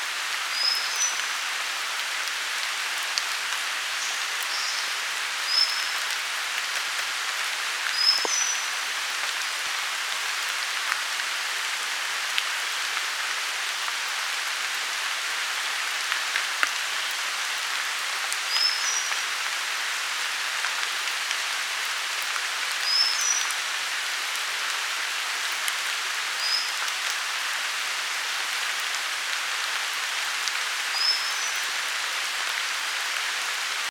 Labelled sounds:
Chestnut-naped Forktail (Enicurus ruficapillus)
- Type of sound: call